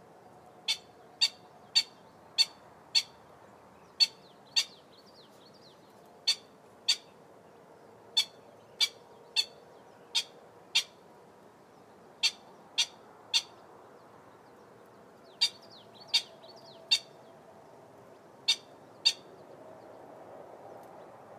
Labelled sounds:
Ridgway's Rail (Rallus obsoletus)
- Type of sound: call